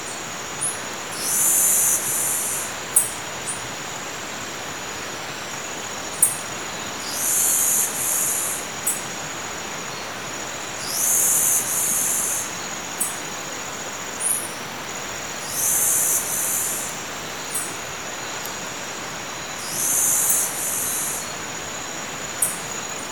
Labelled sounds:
Orange-billed Sparrow (Arremon aurantiirostris)
- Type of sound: song
- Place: San Francisco, Antioquia (Reserva Río Claro), Colombia
- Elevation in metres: 320
- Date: 2019-10-13 05:56